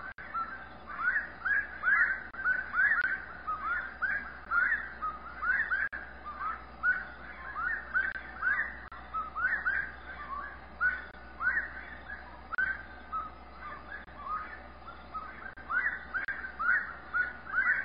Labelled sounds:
Slaty-breasted Wood Rail (Aramides saracura)
- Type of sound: call